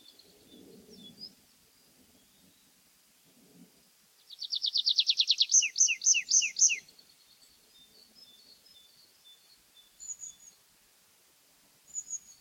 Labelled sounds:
Semicollared Flycatcher (Ficedula semitorquata)
- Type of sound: song